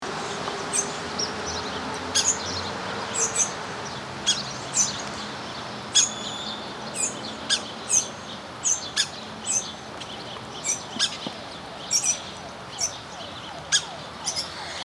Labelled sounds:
Bronzed Cowbird (Molothrus aeneus)
- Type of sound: begging call
- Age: juvenile
- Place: Universidad Michoacana university campus, Morelia, Mexico
- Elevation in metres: 1900
- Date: 2012-06-17 11:30
- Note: Noise filtered. Urban park. Cowbird fledgling with his foster parent Melozone fusca